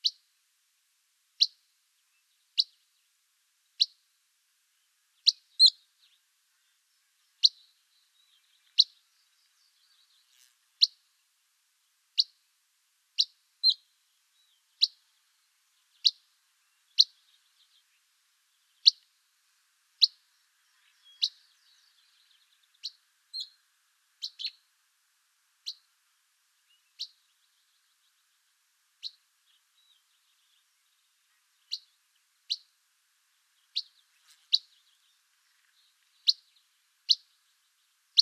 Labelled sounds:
American Dusky Flycatcher (Empidonax oberholseri)